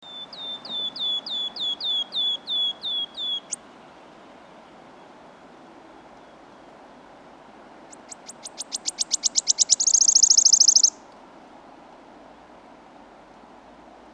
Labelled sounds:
Wood Warbler (Phylloscopus sibilatrix)
- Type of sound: call, song
- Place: Nurmaa, Mäntyharju, Finland
- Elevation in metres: 90
- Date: 1987-05-22